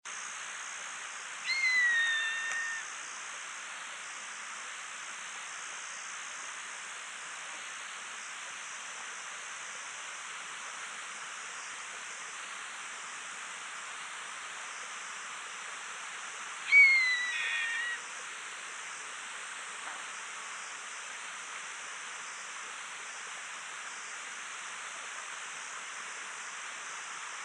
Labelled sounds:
Savanna Hawk (Buteogallus meridionalis)
- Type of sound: call
- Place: Serra da Bocaina, São José do Barreiro, São Paulo, Brazil
- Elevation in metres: 1540
- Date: 1998-01-22 17:20
- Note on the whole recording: DCB 213-3A